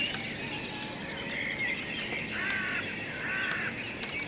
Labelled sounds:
Common Sandpiper (Actitis hypoleucos)
- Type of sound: nocturnal flight call
- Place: Moeskroen, Henegouwen, Waals Gewest, Belgium
- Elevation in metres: 30
- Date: 2020-05-10 05:29